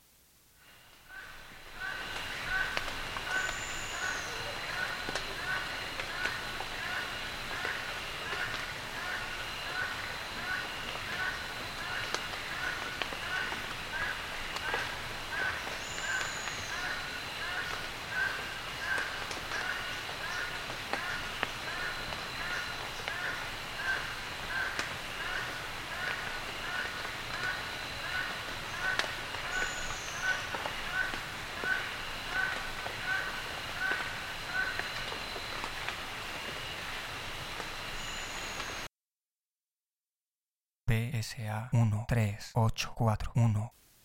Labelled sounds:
Crimson-rumped Toucanet (Aulacorhynchus haematopygus)
- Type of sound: song
- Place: Corregimiento de Bitaco, Finca Montebello, Chicoral, La Cumbre, Valle del Cauca, Colombia
- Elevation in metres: 2020